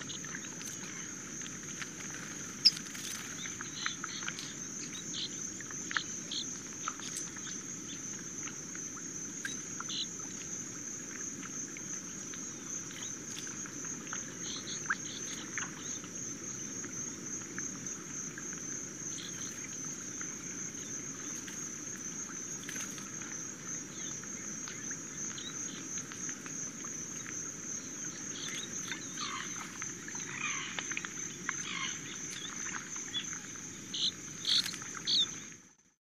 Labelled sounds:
Canary White-eye (Zosterops luteus)
- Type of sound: call